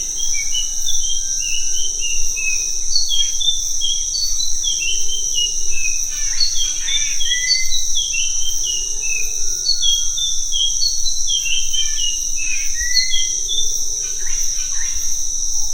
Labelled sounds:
Large-billed Gerygone (Gerygone magnirostris)
- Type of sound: dawn song